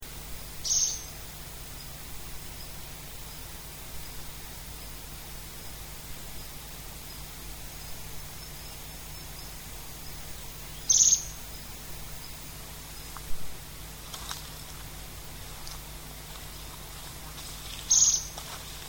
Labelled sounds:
Ochre-breasted Foliage-gleaner (Anabacerthia lichtensteini)
- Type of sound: call
- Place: Parque do Zizo, Sao Paulo State, Brazil
- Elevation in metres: 630
- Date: 2005-11-22 17:00
- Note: Certainty: 99%. Not seen. Coming from bamboo thickets